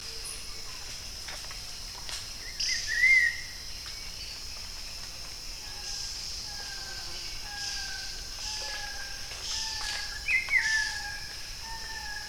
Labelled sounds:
Slate-colored Grosbeak (Saltator grossus)
- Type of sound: song
- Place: Carajás, Aguas Claras area, Pará, Brazil
- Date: 2005-01-11 09:45
- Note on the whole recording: ID certainty 100%. (Archiv. tape 351 side B track 53 seq. A)